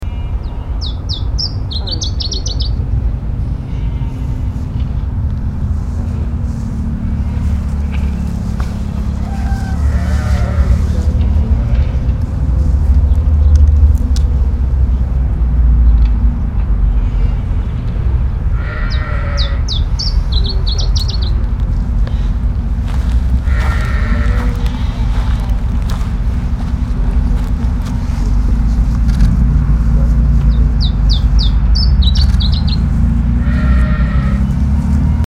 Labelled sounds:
Iberian Chiffchaff (Phylloscopus ibericus)
- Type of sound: song
- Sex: male, uncertain
- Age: adult
- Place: De Cocksdorp, Schelpenoord (near De Cocksdorp), Texel, Noord-Holland, Netherlands
- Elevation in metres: 0
- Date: 2021-05-07 11:30